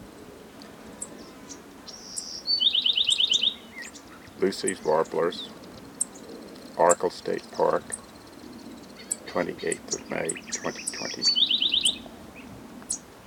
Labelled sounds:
Bewick's Wren (Thryomanes bewickii)
- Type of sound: call